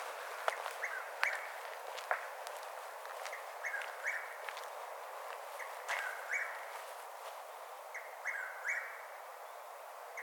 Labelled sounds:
Chuck-will's-widow (Antrostomus carolinensis)
- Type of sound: song
- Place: Maryland (near Berlin), Worcester County, Maryland, United States
- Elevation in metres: 0
- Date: 2022-04-21 20:00